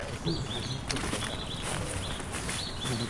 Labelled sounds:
Sooty-headed Tyrannulet (Phyllomyias griseiceps)
- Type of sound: song
- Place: "Mi Paradise", Yantzaza (Yanzatza), Yantzaza, Provincia de Zamora Chinchipe, Ecuador
- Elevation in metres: 900
- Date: 2020-01-28 16:30
- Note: Snippet of song recorded